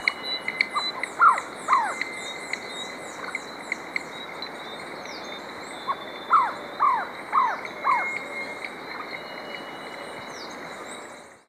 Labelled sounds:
Hispaniolan Trogon (Priotelus roseigaster)
- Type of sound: song
- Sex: male
- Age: adult
- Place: Reserva Científica Ebano Verde, Dominican Republic
- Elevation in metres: 1200
- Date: 2023-06-30 18:00